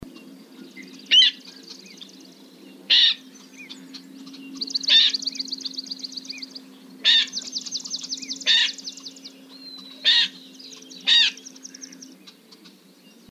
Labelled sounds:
Virginia Rail (Rallus limicola)
- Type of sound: alarm call
- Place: Baie-du-Febvre, Nicolet-Yamaska, Québec, Canada
- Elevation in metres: 10
- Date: 2016-06-18 08:41